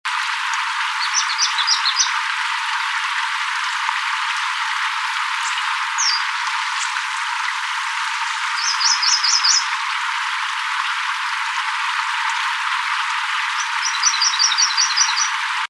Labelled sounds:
Grey-cheeked Warbler (Phylloscopus poliogenys)
- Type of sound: song
- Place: Ngoc Linh Nature Reserve, Đắk Glei District, Kon Tum, Vietnam
- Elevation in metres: 1900
- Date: 2023-03-10 16:00